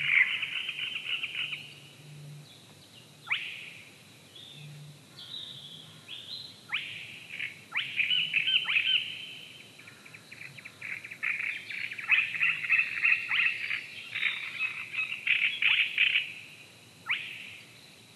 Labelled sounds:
Great Reed Warbler (Acrocephalus arundinaceus)
- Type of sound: song